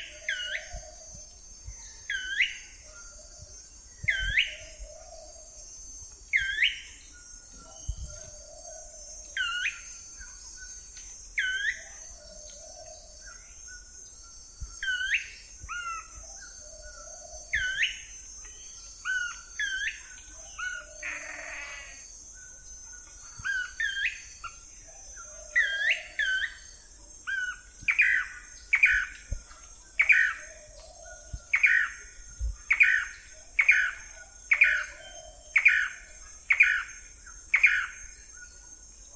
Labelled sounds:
Blue-backed Manakin (Chiroxiphia pareola)